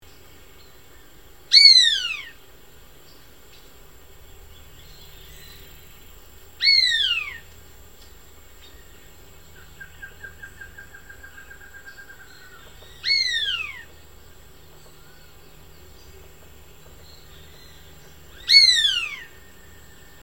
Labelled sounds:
Crane Hawk (Geranospiza caerulescens)
- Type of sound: call
- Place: Awala-Yalimapo, French Guiana
- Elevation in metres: 1
- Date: 2006-06-07